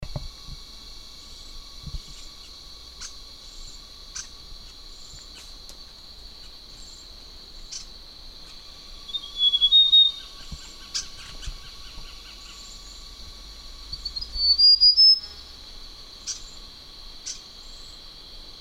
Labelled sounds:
Mountain Tailorbird (Phyllergates cucullatus)
- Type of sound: call
- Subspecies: dumasi
- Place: Seram: Manusela NP, Indonesia
- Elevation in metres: 100
- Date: 2017-09-17 08:00